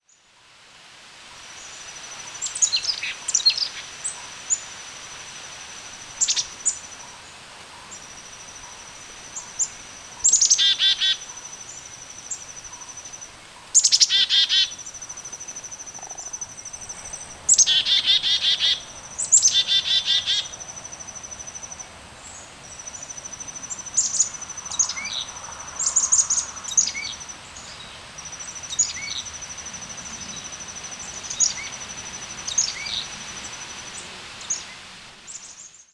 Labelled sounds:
Black-capped Chickadee (Poecile atricapillus)
- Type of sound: call, song
- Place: Elm Creek Park Reserve, Maple Grove, MN, United States
- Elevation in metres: 280
- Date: 2014-08-26 14:30
- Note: Same bird as XC210516